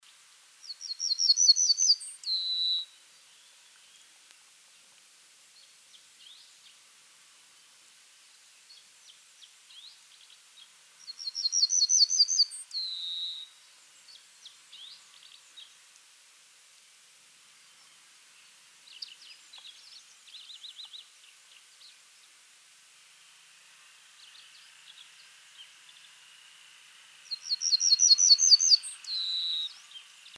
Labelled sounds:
Pine Bunting (Emberiza leucocephalos)
- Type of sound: song
- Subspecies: leucocephalos
- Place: Erdene, Ulaanbaatar (approx location), Mongolia
- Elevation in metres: 2000
- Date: 2019-05-21 07:02